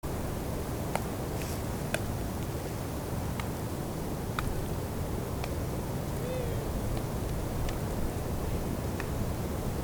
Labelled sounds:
Long-eared Owl (Asio otus)
- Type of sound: clicking
- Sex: male
- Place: Shumerlinskiy rayon, Chuvash Republic, Russian Federation
- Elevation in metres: 100
- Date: 2014-03-17 22:30